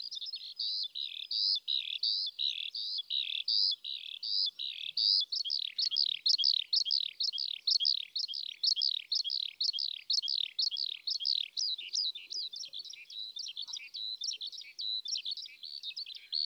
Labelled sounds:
Oriental Skylark (Alauda gulgula)
- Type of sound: song